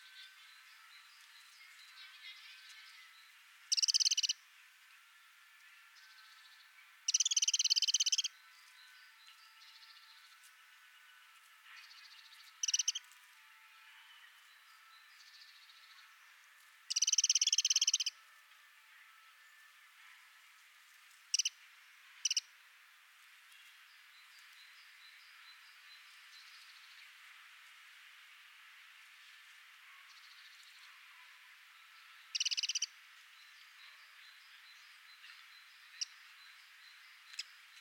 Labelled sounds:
Eurasian Wren (Troglodytes troglodytes)
- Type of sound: call